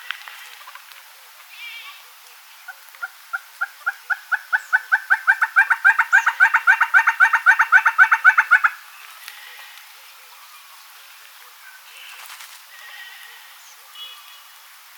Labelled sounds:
Northern Red-billed Hornbill (Tockus erythrorhynchus)
- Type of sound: call
- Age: adult
- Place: Bale, Oromia, Ethiopia
- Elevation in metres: 1100
- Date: 2019-11-03 09:30
- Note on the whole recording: Two individuals perched high overhead at top of a large acacia tree. One individual calls twice in this recording before both flew off